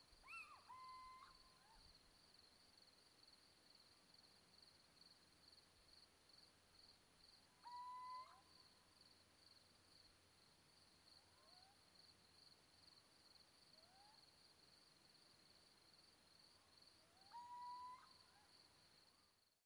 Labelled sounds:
Little Owl (Athene noctua)